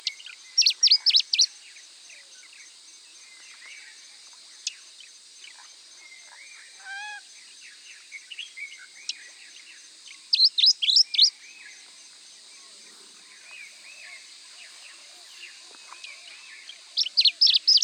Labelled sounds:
Dusky Warbler (Phylloscopus fuscatus)
- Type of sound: subsong
- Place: Nam Chung, Tai Po, New Territories, Hong Kong, China
- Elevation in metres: 5
- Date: 2011-04-16 08:30
- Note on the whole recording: Fishponds, shrubs, grass. 12dB HP 1kHz